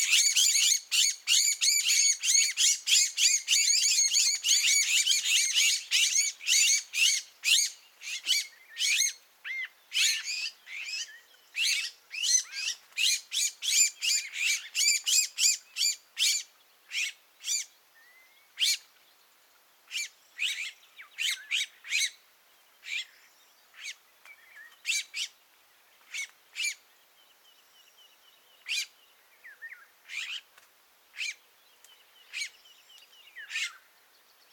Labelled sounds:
Iberian Magpie (Cyanopica cooki)